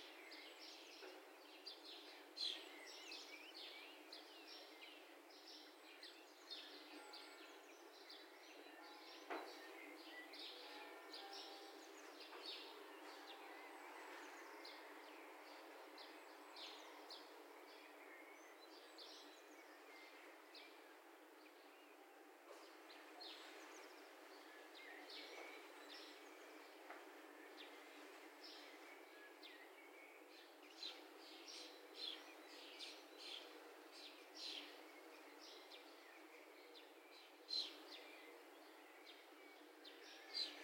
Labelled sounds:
House Sparrow (Passer domesticus)